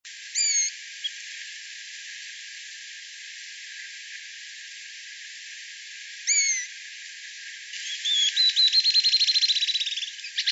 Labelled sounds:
Itatiaia Spinetail (Asthenes moreirae)
- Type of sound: song
- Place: Itatiaia National Park - Agulhas Negras road, Brazil
- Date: 1997-09-09